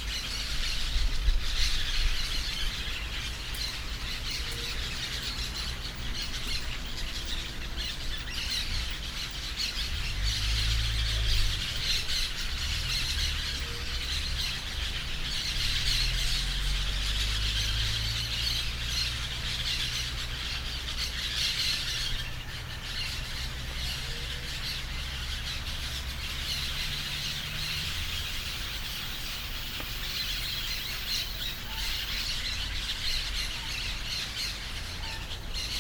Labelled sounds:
Orange-chinned Parakeet (Brotogeris jugularis)
- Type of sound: song